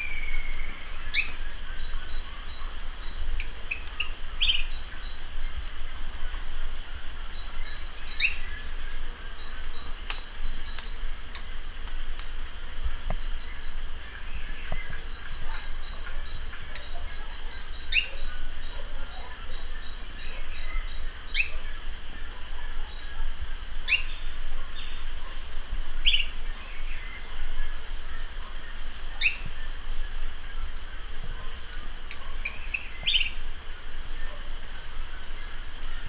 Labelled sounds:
Stripe-necked Tody-Tyrant (Hemitriccus striaticollis)
- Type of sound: song